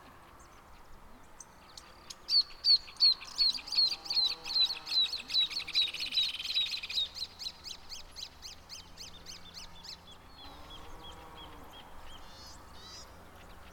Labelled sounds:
Freckle-breasted Thornbird (Phacellodomus striaticollis)
- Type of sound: song
- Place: Soldini, Rosario, Santa Fe, Argentina
- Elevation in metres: 40
- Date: 2022-04-17 08:46
- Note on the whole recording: El "Cinacinal" es el nombre que recibe las agrupaciones del Cina Cina (Parkinsonia aculeata) que crecen naturalmente en las orillas del Arroyo Saladillo, junto también con la exótica e invasiva Acacia negra (Gleditsia triacanthos). En estos campos se realiza sobrepastoreo vacuno y equino, por lo tanto, no existen pastizales naturales. The "Cinacinal" is the name given to the groups of Cina Cina (Parkinsonia aculeata) that grow naturally on the banks of the Saladillo river, along with the exotic and invasive Black Acacia (Gleditsia triacanthos). Cattle and horses are overgrazed in these fields, therefore, there are no natural pastures